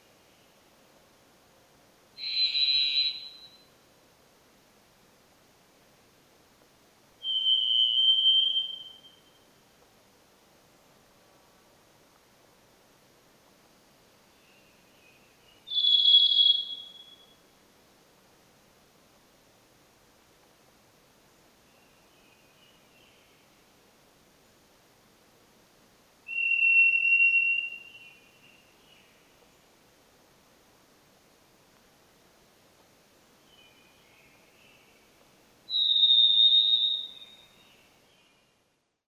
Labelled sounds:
Varied Thrush (Ixoreus naevius)
- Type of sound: song